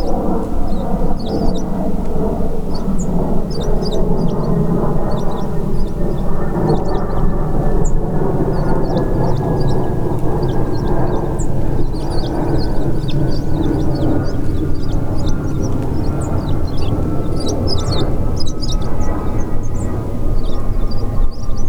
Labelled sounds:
American Tree Sparrow (Spizelloides arborea)
- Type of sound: call